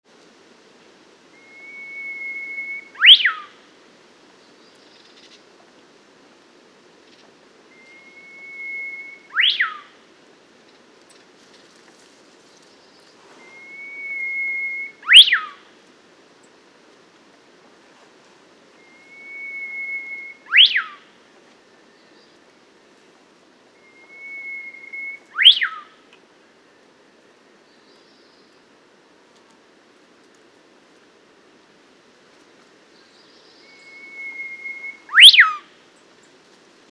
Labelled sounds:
Olive Whistler (Pachycephala olivacea)
- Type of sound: song
- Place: Derwent Bridge, Walls of Jerusalem NP Tas, Australia
- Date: 2012-01-05 11:54
- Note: Same bird as XC98305